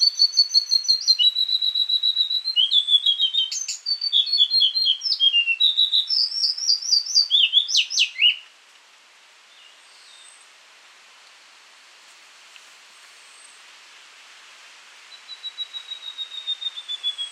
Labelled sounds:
White-browed Shortwing (Brachypteryx montana)
- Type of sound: song